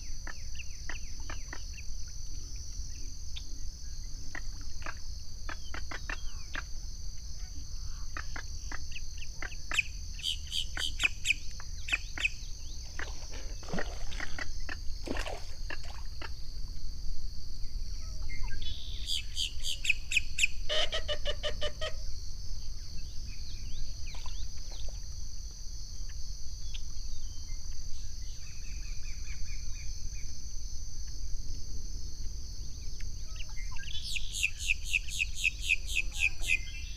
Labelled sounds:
King Rail (Rallus elegans)
- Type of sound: call